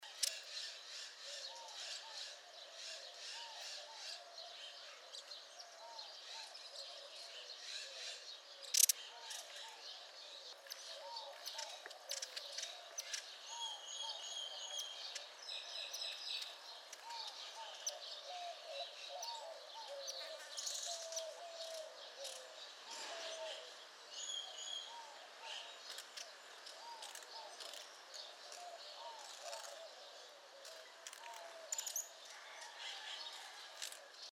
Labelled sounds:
Broad-billed Hummingbird (Cynanthus latirostris)
- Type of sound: call
- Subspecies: magicus
- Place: Alamos, Sonora, Mexico
- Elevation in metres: 300
- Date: 2018-07-26 16:13